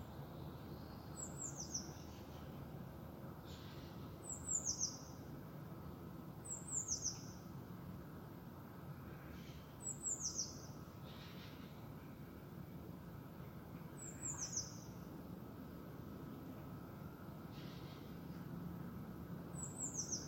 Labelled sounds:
Eurasian Blue Tit (Cyanistes caeruleus)
- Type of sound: song